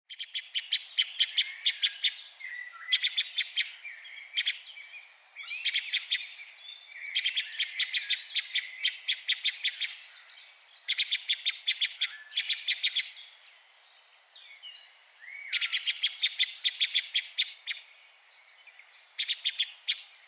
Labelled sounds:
Song Thrush (Turdus philomelos)
- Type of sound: call, song
- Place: Madonas novads, Vidzeme, Latvia
- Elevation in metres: 100
- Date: 2017-04-02 20:04
- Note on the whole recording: Song starts at 0:27 Recorded from webcam Lesser spotted eagle (Mazais erglis) 2, Madonas novads, Vidzeme, Latvia